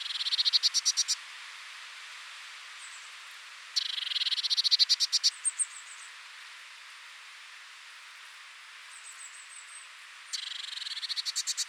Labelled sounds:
Eurasian Blue Tit (Cyanistes caeruleus)